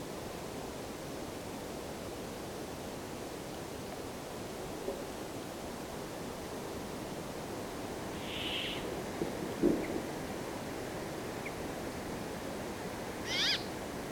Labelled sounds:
Brambling (Fringilla montifringilla)